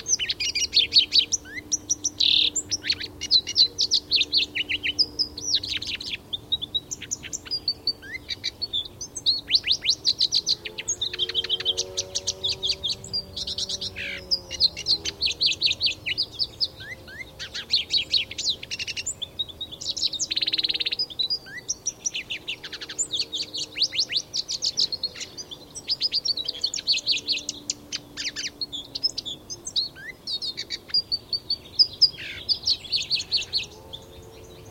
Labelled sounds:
Lawrence's Goldfinch (Spinus lawrencei)
- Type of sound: song